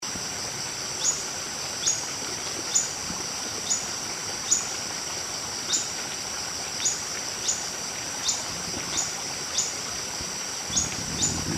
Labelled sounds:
Fork-tailed Sunbird (Aethopyga christinae)
- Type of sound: call
- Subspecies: latouchii
- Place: Heishiding NR, Zhaoqing Shi, Guangdong Sheng, China
- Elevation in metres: 180
- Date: 2015-08-26 07:30